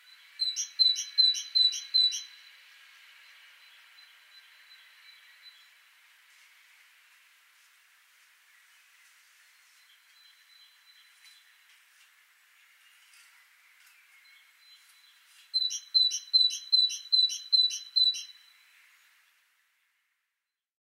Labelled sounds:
Great Tit (Parus major)
- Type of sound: song